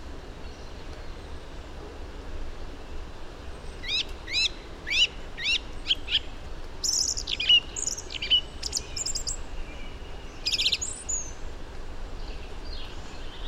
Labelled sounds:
Song Thrush (Turdus philomelos)
- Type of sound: song